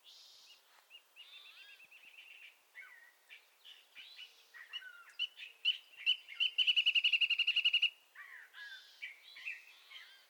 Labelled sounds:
Wrentit (Chamaea fasciata)
- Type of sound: song